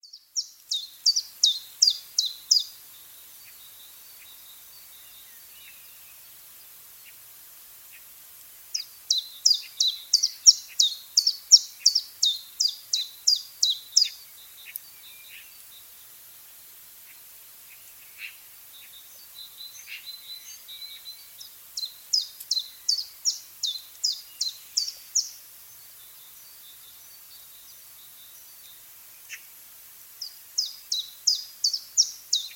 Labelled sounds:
Common Chiffchaff (Phylloscopus collybita)
- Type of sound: song
- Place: Handschuhsheimer Feld, (near Heidelberg), Baden-Württemberg, Germany
- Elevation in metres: 110
- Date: 2021-03-28 9:22